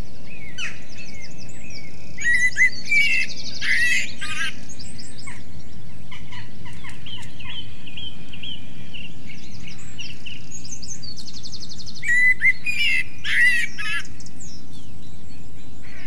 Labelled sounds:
Common Blackbird (Turdus merula)
- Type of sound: song